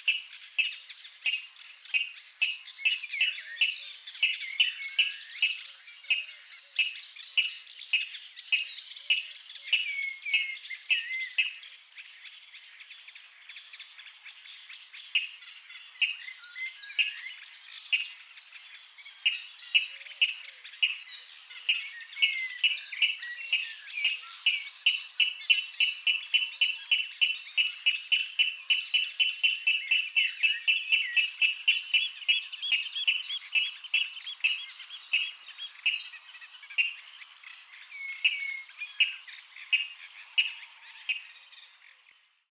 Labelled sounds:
Water Rail (Rallus aquaticus)
- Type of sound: call